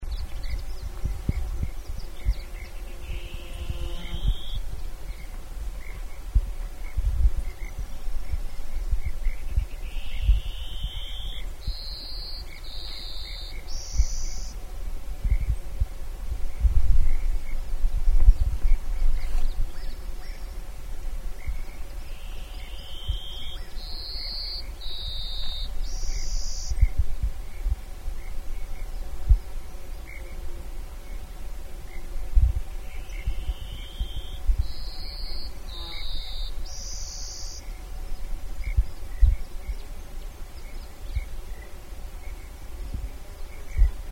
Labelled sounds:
Plain-colored Seedeater (Catamenia inornata)
- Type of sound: song
- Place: Parque Natural Sumapaz, Laguna de Chisaca, Colombia
- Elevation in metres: 3800
- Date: 2011-08-15 08:00